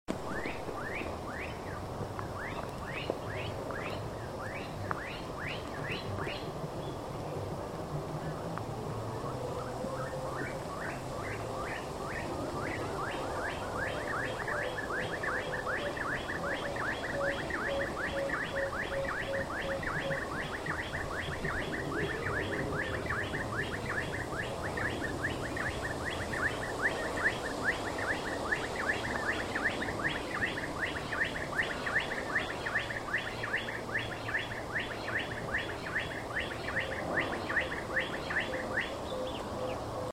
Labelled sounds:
Stone Partridge (Ptilopachus petrosus)
- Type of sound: call
- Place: Shai Hills Resource Reserve, Ghana
- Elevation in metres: 80
- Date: 2014-04-02 08:30